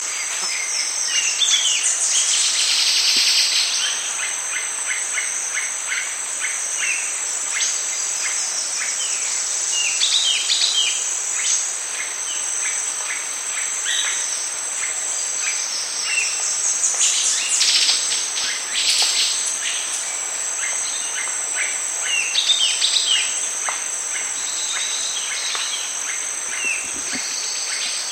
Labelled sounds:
Grey Antwren (Myrmotherula menetriesii)
- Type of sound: call
- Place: Montsinéry, sentier du bagne des Annamites, French Guiana
- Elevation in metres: 20
- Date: 2017-11-03 10:30